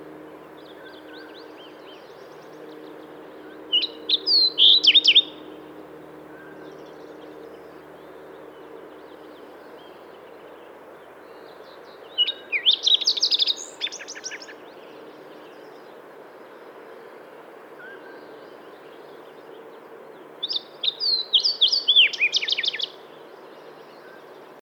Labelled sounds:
Thick-billed Fox Sparrow (Passerella megarhyncha)
- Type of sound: song